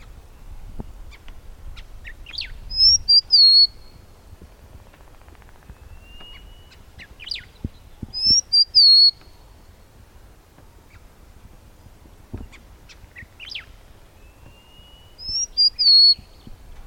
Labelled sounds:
Rufous-naped Lark (Mirafra africana)
- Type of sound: song
- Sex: male
- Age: adult
- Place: Grassland near Pramkop, Jagersfontein rd, Bloemfontein, Free State, South Africa
- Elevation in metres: 1400
- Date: 2020-09-06 08:00
- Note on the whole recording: Same bird as X586870